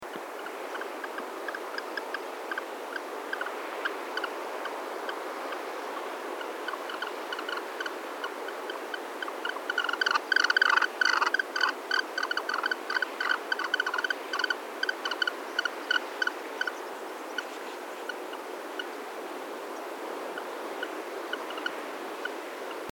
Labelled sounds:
Andean Goose (Chloephaga melanoptera)
- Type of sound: alarm call, call, flight call
- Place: Concepcion, Junín, Peru
- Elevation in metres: 3800
- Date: 2013-10-06 11:32
- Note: Very admirable birds: they (eventually) took wing and flew up steeply in strong rain, towards and up a steep slope. Character! Highpass 250Hz, volume up